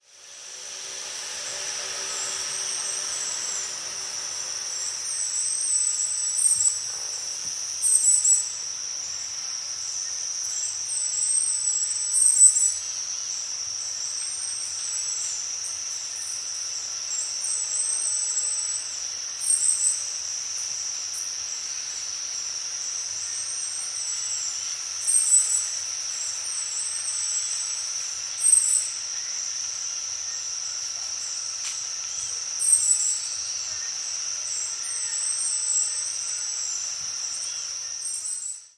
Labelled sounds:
Bicol Ground Warbler (Robsonius sorsogonensis)
- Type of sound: song
- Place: Luzon (near Santa Maria), Laguna, Calabarzon, Philippines
- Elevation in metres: 650
- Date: 2019-06-16 10:30
- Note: More resonant calls of a flowerpecker sp in the foreground. Bicol Ground Warbler is calling in the background (call is thinner, but about same pitch)